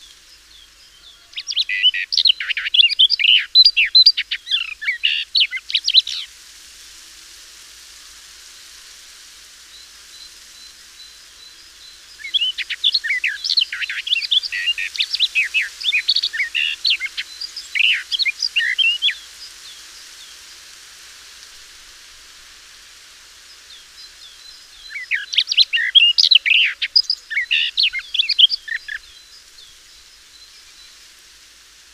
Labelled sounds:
Barred Warbler (Curruca nisoria)
- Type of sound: song